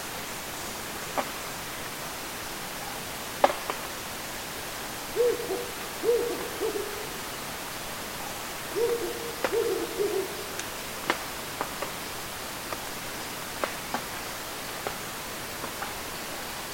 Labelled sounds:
African Wood Owl (Strix woodfordii)
- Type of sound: call